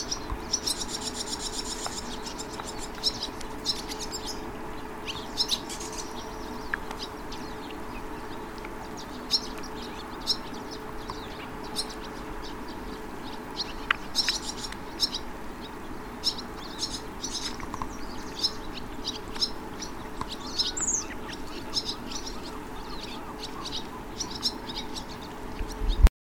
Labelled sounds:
Barn Swallow (Hirundo rustica)
- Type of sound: adults and juveniles Recorded on a Marantz PMD661 recorder using a Sennheiser ME66 microphone. playback-used:no